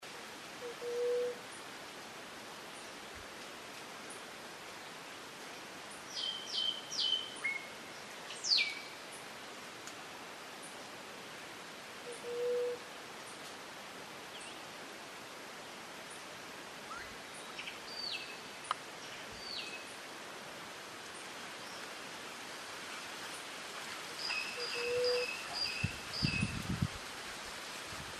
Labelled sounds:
White-tipped Dove (Leptotila verreauxi)
- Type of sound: song
- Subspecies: decolor
- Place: Carretera Limón - La Victoria (Macará - Loja), Ecuador
- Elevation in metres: 1400
- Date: 2011-11-17 11:00